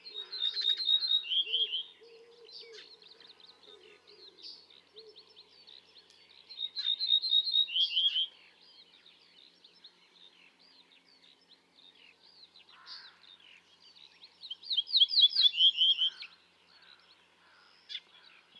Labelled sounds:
Ortolan Bunting (Emberiza hortulana)
- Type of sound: song